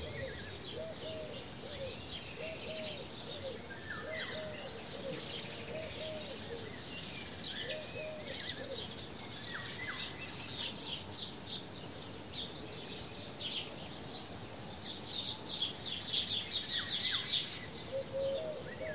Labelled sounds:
Eurasian Collared Dove (Streptopelia decaocto)
- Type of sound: song